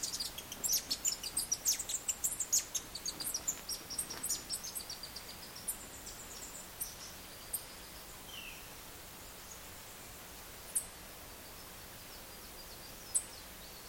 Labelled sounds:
Buff-tailed Coronet (Boissonneaua flavescens)
- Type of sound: call